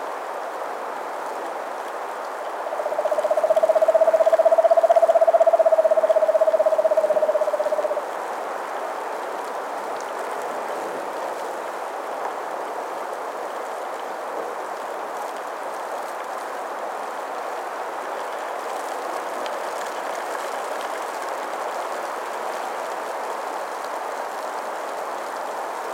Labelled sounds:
Eastern Screech Owl (Megascops asio)
- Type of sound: call